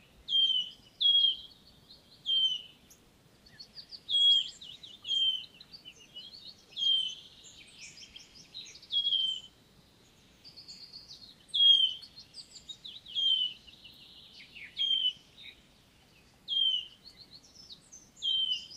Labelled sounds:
Wood Warbler (Phylloscopus sibilatrix)
- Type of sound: call